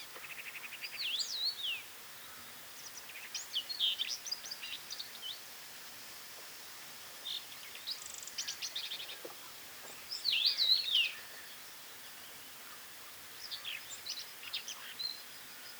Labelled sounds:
Common Rosefinch (Carpodacus erythrinus)
- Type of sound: song